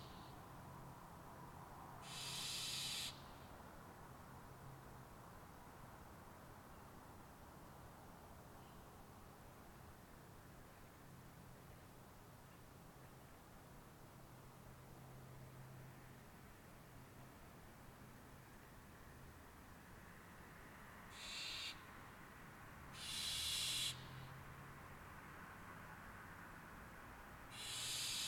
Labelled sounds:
Western Barn Owl (Tyto alba)